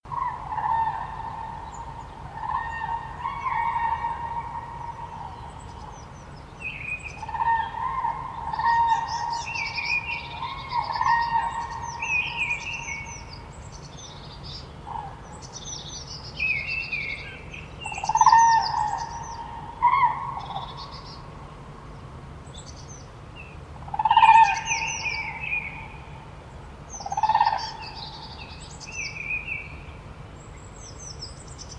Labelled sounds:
Common Crane (Grus grus)
- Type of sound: call
- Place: Ruotila, Kouvola, Kymenlaakso, Finland
- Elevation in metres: 40
- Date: 2016-05-01 05:40